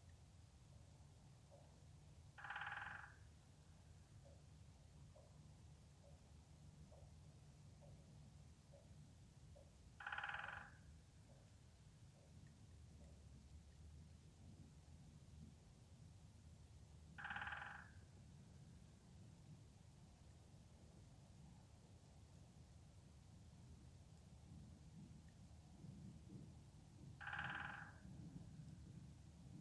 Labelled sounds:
Great Spotted Woodpecker (Dendrocopos major)
- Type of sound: drumming